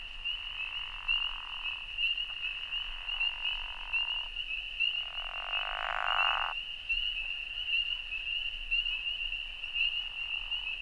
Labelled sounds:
Pickerel Frog (Lithobates palustris)
- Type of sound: advertisement call
- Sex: male
- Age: adult
- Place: Brushy Lake, Winston County, Alabama, United States
- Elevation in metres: 190
- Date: 2024-03-21 20:30
- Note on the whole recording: A few scattered pickerels amongst a horde of peepers along the margins of a swampy woodland stream